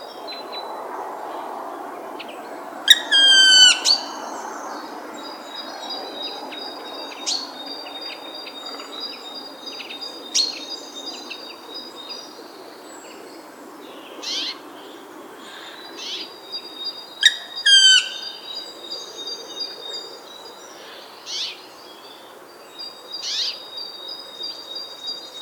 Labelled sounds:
Black Woodpecker (Dryocopus martius)
- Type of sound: call